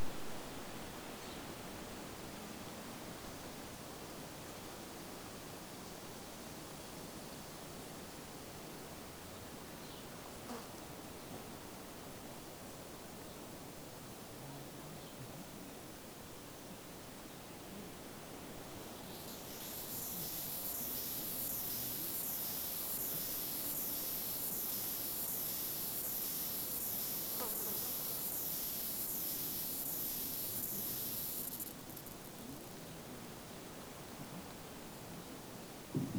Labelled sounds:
Stripe-winged Grasshopper (Stenobothrus lineatus)
- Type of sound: calling song
- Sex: male
- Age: adult
- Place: Espot, Spain
- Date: 2009-07-20 15:19